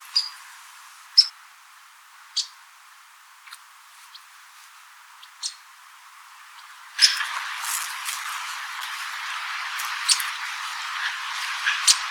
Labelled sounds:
Ladder-backed Woodpecker (Dryobates scalaris)
- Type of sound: call
- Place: Florida Canyon Corral, United States
- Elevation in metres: 1200
- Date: 2014-12-17 16:00
- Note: Aberrant call. Heavily filtered, amplified with Audacity and many intervals shortened with lots of wind and handling noise